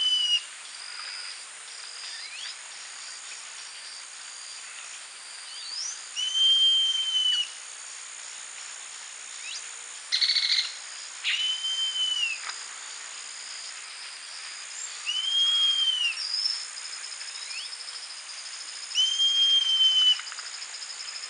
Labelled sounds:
Rusty-margined Flycatcher (Myiozetetes cayanensis)